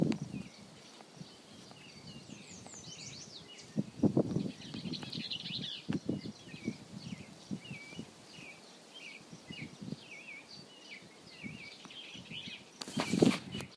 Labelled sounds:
Bell's Vireo (Vireo bellii)
- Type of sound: song
- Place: Lacreek NWR, South Dakota, United States
- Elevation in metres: 900
- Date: 2015-06-04 14:30